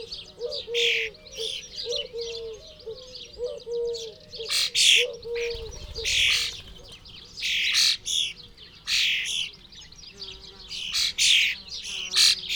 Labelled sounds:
Common Starling (Sturnus vulgaris)